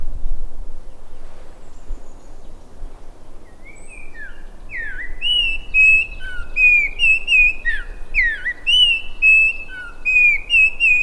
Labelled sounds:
Yellow-backed Oriole (Icterus chrysater)
- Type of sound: song
- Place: Reserva Natural La Cabaña, Tunja, Boyacá, Colombia
- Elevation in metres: 2900
- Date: 2019-04-20 09:31